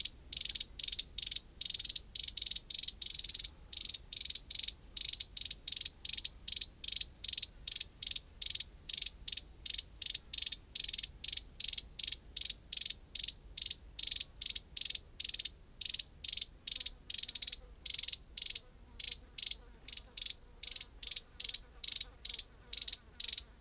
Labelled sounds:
Long-billed Crombec (Sylvietta rufescens)
- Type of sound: call